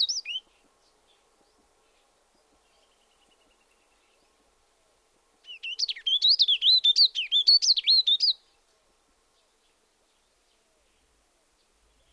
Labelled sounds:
Rufous-vented Grass Babbler (Laticilla burnesii)
- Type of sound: song